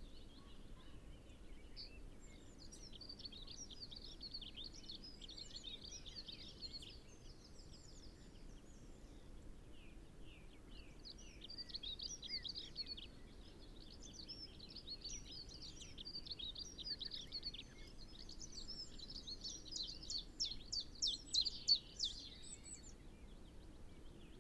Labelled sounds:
Common Chiffchaff (Phylloscopus collybita)
- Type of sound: song